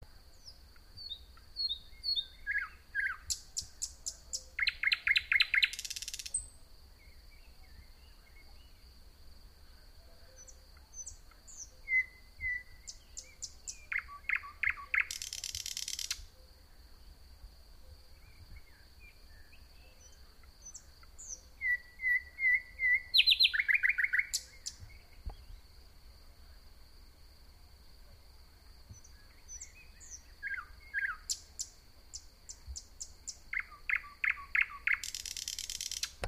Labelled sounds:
Thrush Nightingale (Luscinia luscinia)
- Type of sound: song
- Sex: male
- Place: Gmina Żytno (near Grodzisko), radomszczański, województwo łódzkie, Poland
- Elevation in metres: 10
- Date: 2019-05-20 20:30